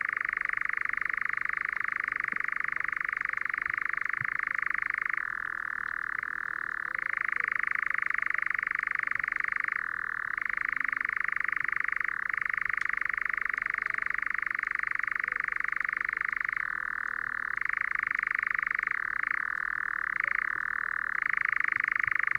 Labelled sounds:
European Nightjar (Caprimulgus europaeus)
- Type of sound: song